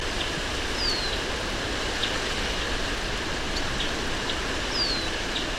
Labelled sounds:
Black-headed Siskin (Spinus notatus)
- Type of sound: call
- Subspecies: forreri
- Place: Los Mazos RMO, Casimiro Castillo, Jalisco, Mexico
- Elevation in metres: 1700
- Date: 2017-01-09 09:30
- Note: wildtronics mono amplified dr05 oak forest several birds around